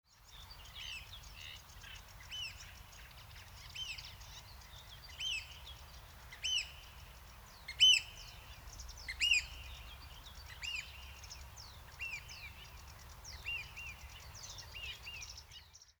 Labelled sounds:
Eurasian Oystercatcher (Haematopus ostralegus)
- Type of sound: flight call
- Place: Nyköping--Krokodilkärret, Sweden
- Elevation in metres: 0
- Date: 2022-06-11